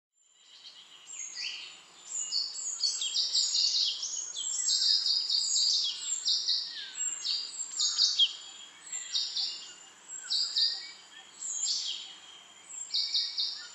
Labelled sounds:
Cinereous Tit (Parus cinereus)
- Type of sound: song
- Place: Kuala Selangor, Selangor, Malaysia
- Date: 2014-06-08 10:00